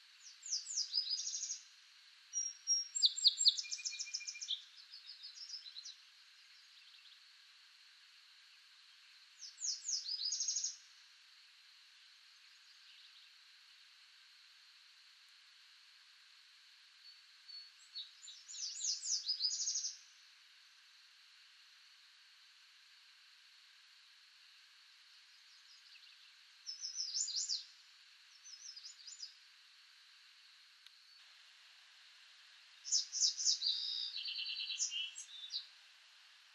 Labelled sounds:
Song Sparrow (Melospiza melodia)
- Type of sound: song